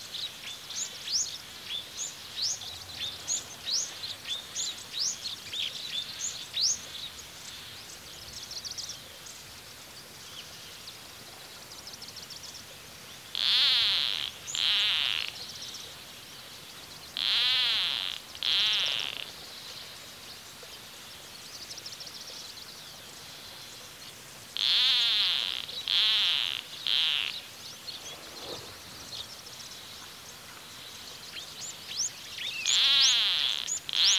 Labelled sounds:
White-tipped Plantcutter (Phytotoma rutila)
- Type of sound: song